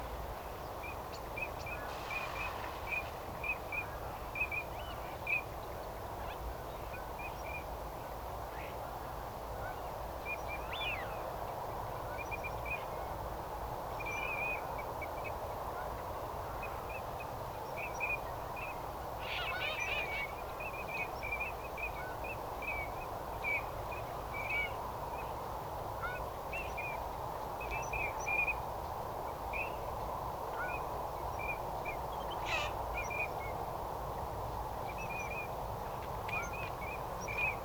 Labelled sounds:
Eurasian Teal (Anas crecca)
- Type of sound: call
- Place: RSPB Otmoor -- First Screen, Oxfordshire, England, United Kingdom
- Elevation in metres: 60
- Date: 2021-12-04 8:36
- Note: A flock of many birds calling from a pond surrounded by a reed bed. No edits